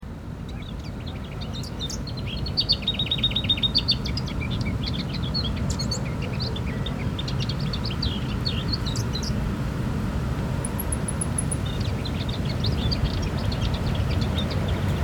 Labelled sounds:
Lesser Whitethroat (Curruca curruca)
- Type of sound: song
- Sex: male
- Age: adult
- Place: Dnipropetrovs'ka city council (near Dnipropetrovs'k), Dnipropetrovs'ka oblast, Ukraine
- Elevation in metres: 50
- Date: 2021-04-24 12:30